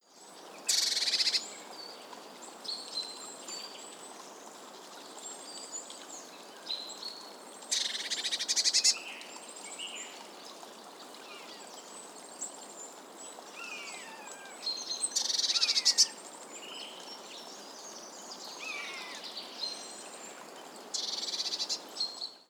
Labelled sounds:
Eurasian Blue Tit (Cyanistes caeruleus)
- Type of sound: call
- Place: Sainte-Colombe-sur-Guette, Aude, Occitanie, France
- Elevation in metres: 1200
- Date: 2021-02-28 09:25
- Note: High-pass filtered (500Hz, 6dB). m10 + internal mics